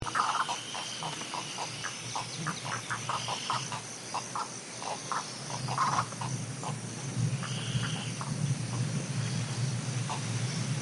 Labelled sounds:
Greater Ani (Crotophaga major)
- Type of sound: call
- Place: Reserva Ecológica de Guapi Açu (REGUA), RJ, Brazil
- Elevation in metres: 30
- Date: 2011-11-15 12:32
- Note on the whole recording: Contact calls and communal calls. Wind noise filtered below 100Hz, and signal amplified 10dB. Recorded from footpaths around the large wetlands